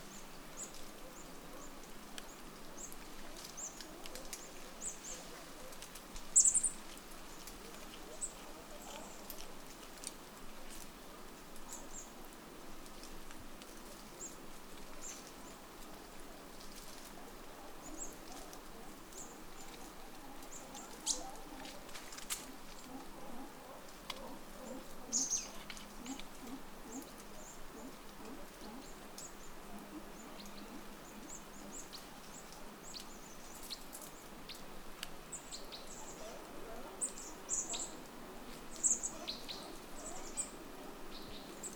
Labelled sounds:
Chestnut-backed Chickadee (Poecile rufescens)
- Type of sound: call